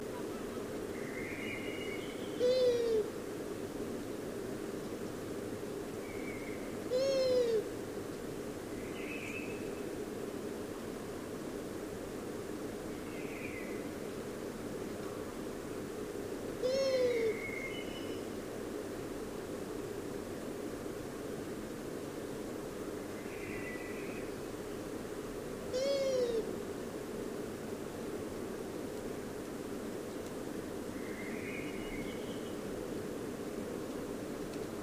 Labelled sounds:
Long-eared Owl (Asio otus)
- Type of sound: call
- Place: Driel, Overbetuwe, Gelderland, Netherlands
- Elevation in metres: 10
- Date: 2018-04-29 04:30